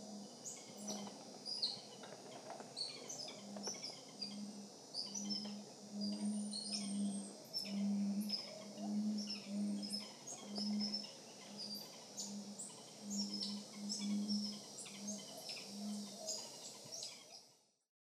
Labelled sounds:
Red-ruffed Fruitcrow (Pyroderus scutatus)
- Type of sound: song